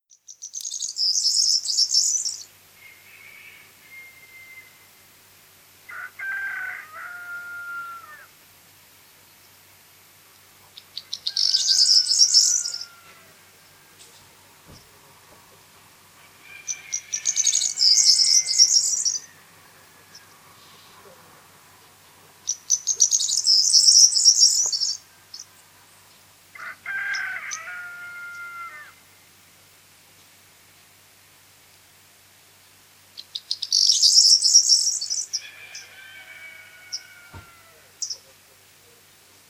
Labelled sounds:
Corn Bunting (Emberiza calandra)
- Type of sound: song
- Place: Grabownica, Barycz Valley, Poland
- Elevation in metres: 115
- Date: 2009-11-08 7:53
- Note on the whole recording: Early morning at polish countryside. Contact calls of others Corn buntings and good-morning songs of far Chickens. it's one of my favorites recordings :)